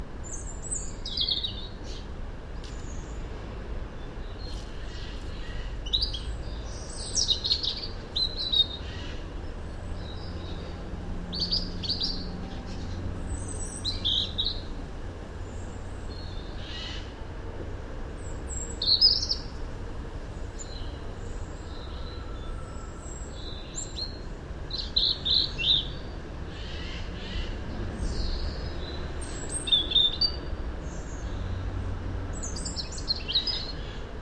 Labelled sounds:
European Robin (Erithacus rubecula)
- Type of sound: song
- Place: Fort de la Bastille, Grenoble, Isère, Auvergne-Rhône-Alpes, France
- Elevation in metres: 440
- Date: 2016-10-05 10:00